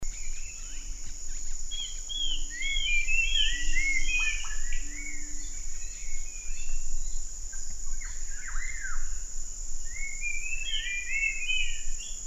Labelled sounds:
Sulawesi Babbler (Pellorneum celebense)
- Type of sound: duet, song
- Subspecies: togianense
- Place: Pulau Batudaka, Togian Islands, nr Unauna, Indonesia
- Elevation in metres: 80
- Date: 2011-06-21 06:10